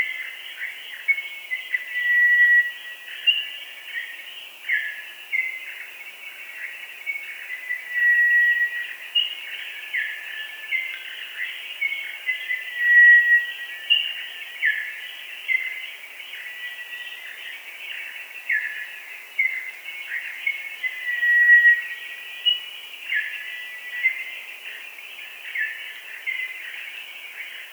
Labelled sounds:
Brown Illadopsis (Illadopsis fulvescens)
- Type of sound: song